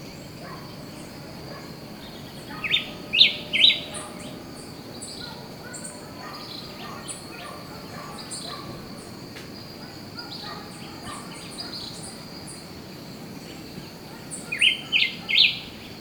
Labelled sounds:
Black-whiskered Vireo (Vireo altiloquus)
- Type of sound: song